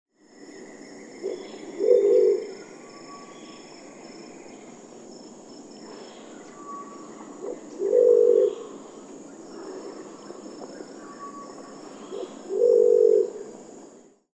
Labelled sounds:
Green Imperial Pigeon (Ducula aenea)